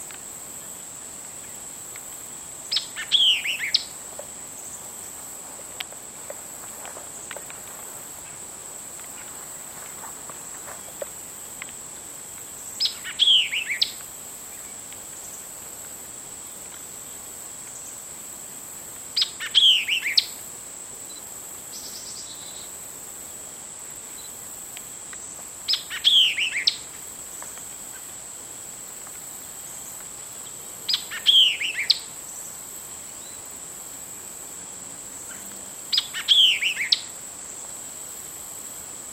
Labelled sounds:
White-eyed Vireo (Vireo griseus)
- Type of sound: song
- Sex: male
- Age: adult
- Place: Crosby Township (near New Haven), Hamilton County, Ohio, United States
- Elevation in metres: 180
- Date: 2023-09-20 18:21
- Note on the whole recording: Bird singing and foraging in Hawthorn adjacent to second growth fields and dense thicket